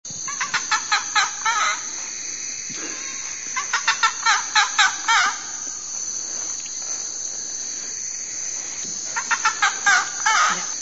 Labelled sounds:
Red-throated Caracara (Ibycter americanus)
- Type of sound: call
- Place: La Selva Lodge, Sucumbios/Napo, Ecuador
- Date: 1996-07-11